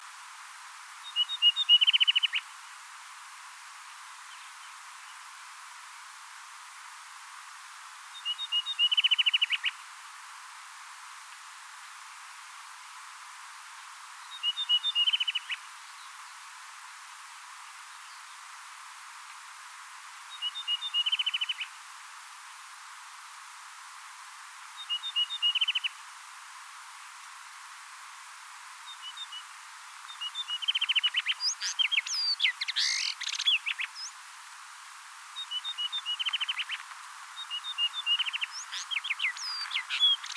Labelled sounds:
Common Rock Thrush (Monticola saxatilis)
- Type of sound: song
- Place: Rüschegg, Schwarzenburg District, Canton of Bern, Switzerland
- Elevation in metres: 2000
- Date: 2014-05-20 08:30